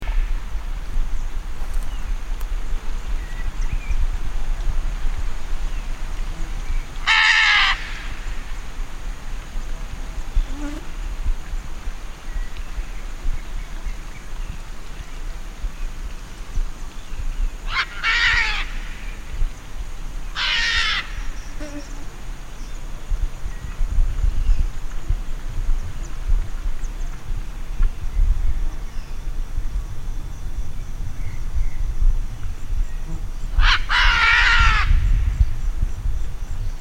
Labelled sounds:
Red-and-green Macaw (Ara chloropterus)
- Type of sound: song
- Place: Tocantins, Brazil
- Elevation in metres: 340
- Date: 2009-11-02 07:30